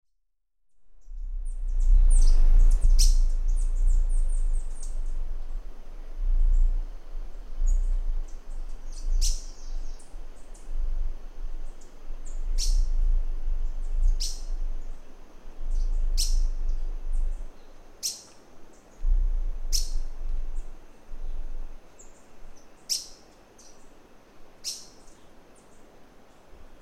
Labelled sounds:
Uniform Treehunter (Thripadectes ignobilis)
- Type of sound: aberrant, song
- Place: Condoto, Choco, Colombia
- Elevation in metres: 1800
- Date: 2020-04-21 13:30